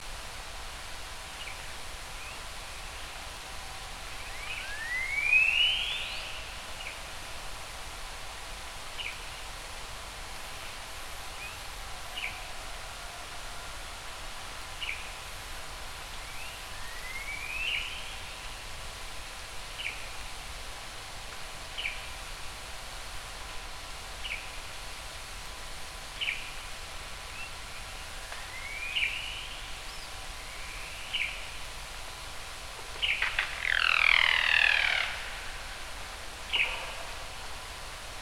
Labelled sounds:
Highland Guan (Penelopina nigra)
- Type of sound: song
- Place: Lagos de Montebello, Chiapas, Mexico
- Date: 2003-04-12 06:00
- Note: ID certainty 100%. (Archiv. tape 164 side B track 10 seq. A)